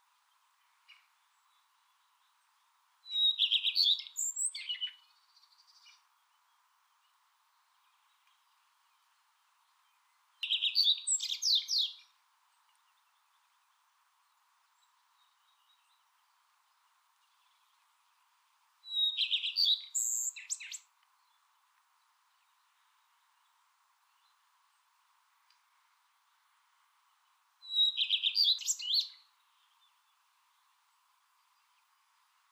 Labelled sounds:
Common Redstart (Phoenicurus phoenicurus)
- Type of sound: song